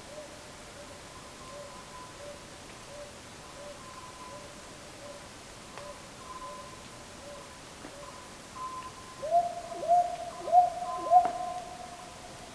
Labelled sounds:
Northern Boobook (Ninox japonica)
- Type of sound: song